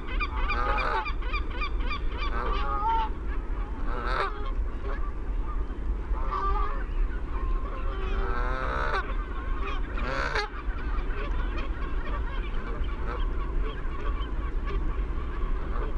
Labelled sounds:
Canada Goose (Branta canadensis)
- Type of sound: call